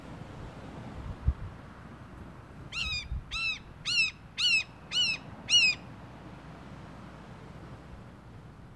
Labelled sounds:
Galapagos Hawk (Buteo galapagoensis)
- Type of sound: call
- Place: Espanola, Galápagos Islands, Ecuador
- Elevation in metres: 10
- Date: 2018-11-10 14:30